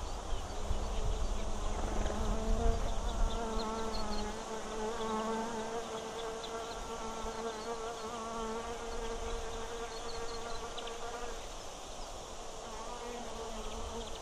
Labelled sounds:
Red Crossbill (Loxia curvirostra)